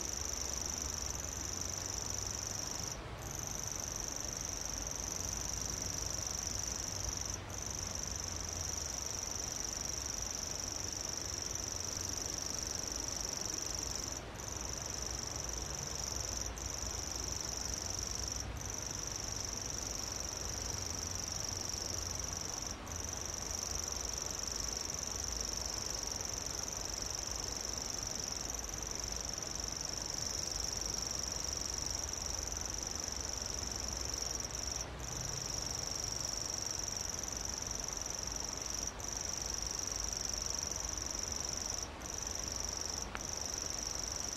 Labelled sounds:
Common Grasshopper Warbler (Locustella naevia)
- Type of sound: song